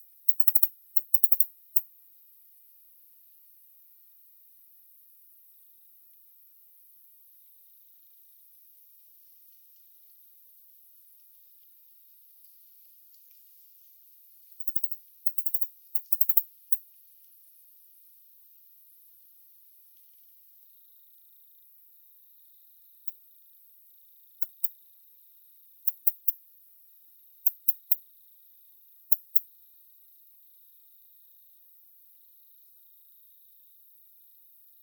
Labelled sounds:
Alpine Saw Bush-cricket (Barbitistes obtusus)